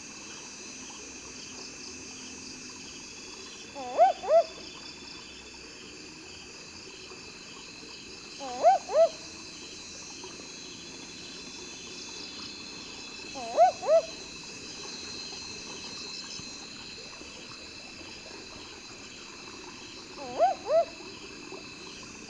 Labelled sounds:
Barking Owl (Ninox connivens)
- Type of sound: song